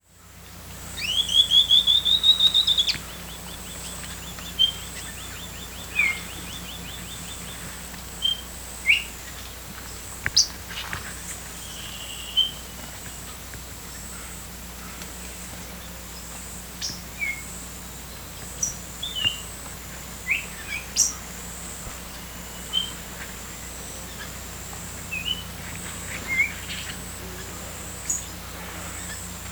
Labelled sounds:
Cinereous Becard (Pachyramphus rufus)
- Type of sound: song
- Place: Finca La Bretaña, Vereda Guaracuara, San Luis de Palenque, Casanare, Colombia
- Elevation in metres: 190
- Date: 2012-07-07 11:00
- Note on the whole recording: Mata de monte.Reference:OHMJPLCA1329